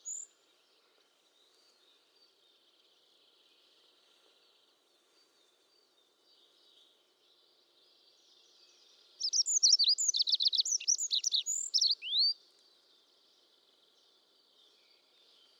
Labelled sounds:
Olive-backed Pipit (Anthus hodgsoni)
- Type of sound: song